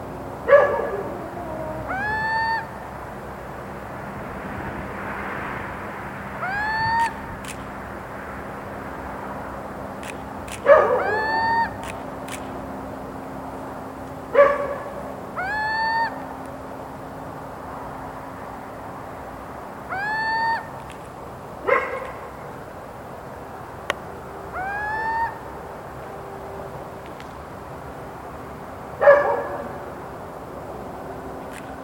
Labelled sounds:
Little Owl (Athene noctua)
- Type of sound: call